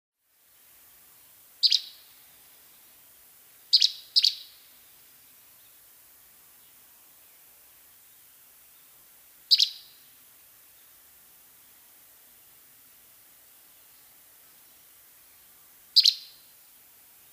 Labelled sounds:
American Grey Flycatcher (Empidonax wrightii)
- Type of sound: song
- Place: Lemon Canyon Rd, Sierraville, Sierra County, California, United States
- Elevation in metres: 1500
- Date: 2022-05-24 09:21